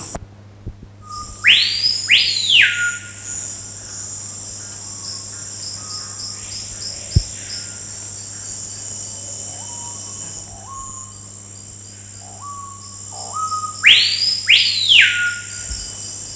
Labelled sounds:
Screaming Piha (Lipaugus vociferans)
- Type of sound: song
- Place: Cocha Cashu Biological Station, Manu National Park, Peru
- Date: 2001-09-23